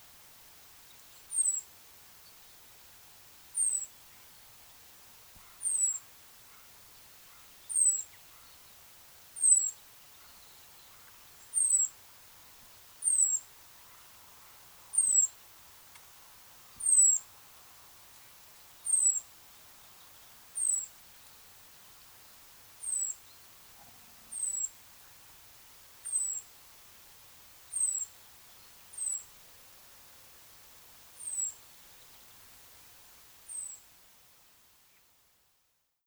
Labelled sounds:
European Robin (Erithacus rubecula)